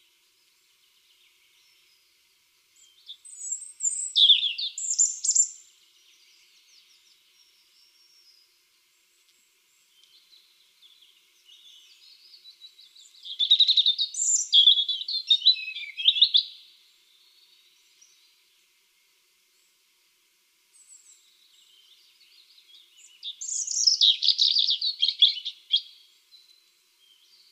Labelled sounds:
European Robin (Erithacus rubecula)
- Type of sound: Song